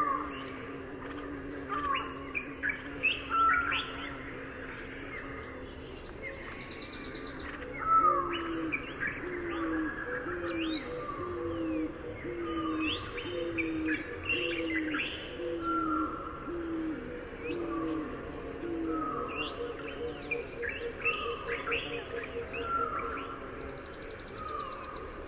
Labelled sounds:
Congo Serpent Eagle (Circaetus spectabilis)
- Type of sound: calls